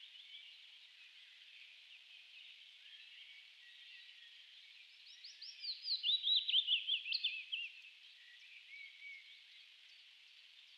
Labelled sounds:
Willow Warbler (Phylloscopus trochilus)
- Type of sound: song